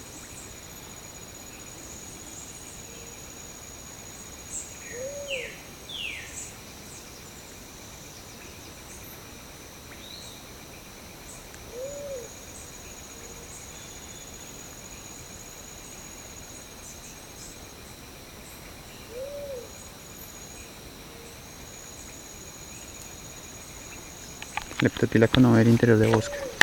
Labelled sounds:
Tolima Dove (Leptotila conoveri)
- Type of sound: song